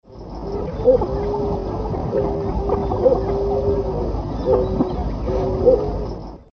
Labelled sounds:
Stripe-backed Bittern (Ixobrychus involucris)
- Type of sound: call
- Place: Saladillo, Buenos Aires, Argentina
- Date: 1984-12-15